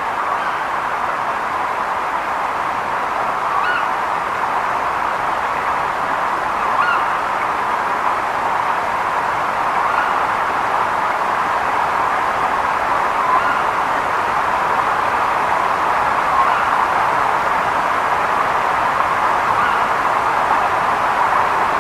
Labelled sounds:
Tawny Owl (Strix aluco)